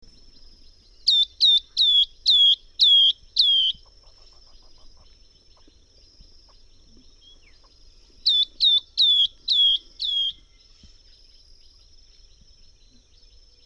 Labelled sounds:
Jerdon's Babbler (Chrysomma altirostre)
- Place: Dibru-Saikhowa NP, Assam, India
- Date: 2006-03-29